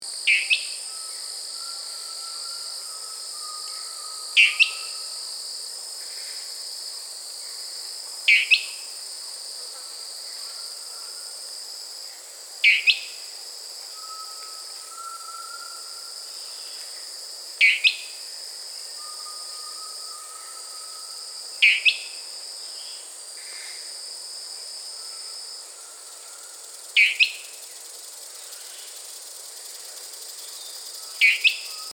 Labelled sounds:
Dwarf Tyrant-Manakin (Tyranneutes stolzmanni)
- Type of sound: song
- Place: Yasuní Research Station, Parque Nacional Yasuní, Orellana, Ecuador
- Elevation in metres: 280
- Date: 2008-01-03 14:45